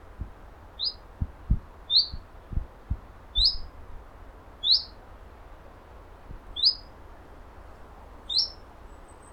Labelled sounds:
Common Chiffchaff (Phylloscopus collybita)
- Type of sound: call
- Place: Limoges, Haute-Vienne, Nouvelle-Aquitaine, France
- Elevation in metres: 220
- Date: 2018-10-24 17:25